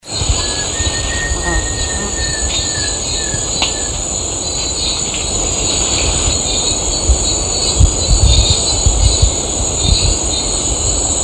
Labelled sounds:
Streak-chested Antpitta (Hylopezus perspicillatus)
- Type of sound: call, song
- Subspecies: periophthalmicus
- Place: Esmeraldas: Humedal de Yalare, Ecuador
- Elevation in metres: 35
- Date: 1999-11-06